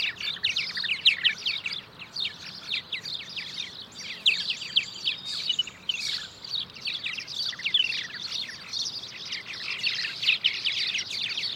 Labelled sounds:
Purple Martin (Progne subis)